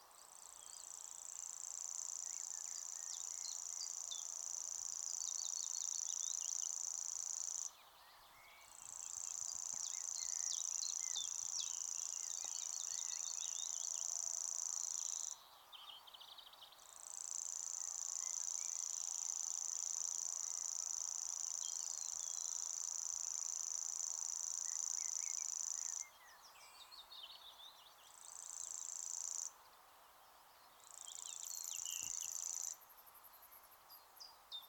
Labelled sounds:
Common Grasshopper Warbler (Locustella naevia)
- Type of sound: song